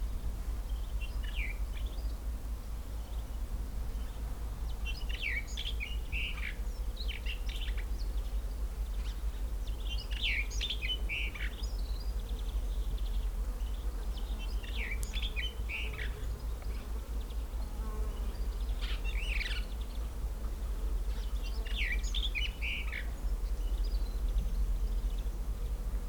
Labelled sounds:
Blue Rock Thrush (Monticola solitarius)
- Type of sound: song
- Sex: male
- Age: adult
- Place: Ayia Napa, Famagusta, Cyprus
- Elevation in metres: 80
- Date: 2024-03-11 12:39
- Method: in the hand